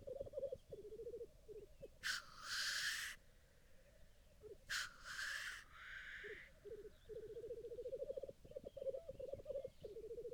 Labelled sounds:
Black Grouse (Lyrurus tetrix)